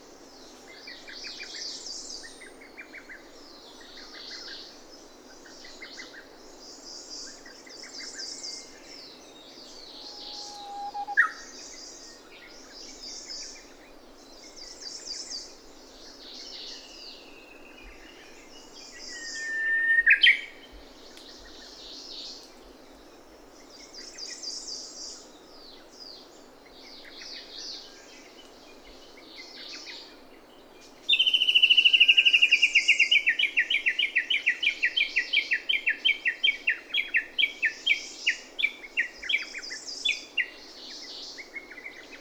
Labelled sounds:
Japanese Bush Warbler (Horornis diphone)
- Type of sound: song